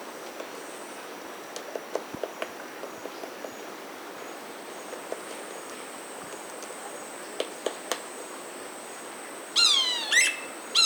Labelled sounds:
Stripe-cheeked Woodpecker (Piculus callopterus)
- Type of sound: call